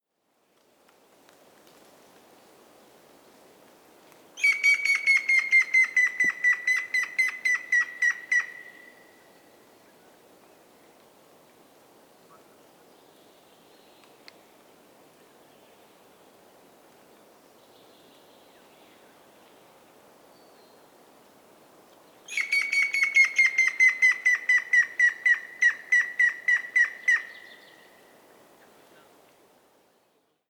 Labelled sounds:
Grey-headed Woodpecker (Picus canus)
- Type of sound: song
- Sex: female
- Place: Gmina Suszec (near Kobiór), Powiat pszczyński, Śląskie, Poland
- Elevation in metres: 260
- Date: 2021-03-14 13:20
- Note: The same bird as XC628962. Mixed forest, ME 66, ZOOM H5. Windy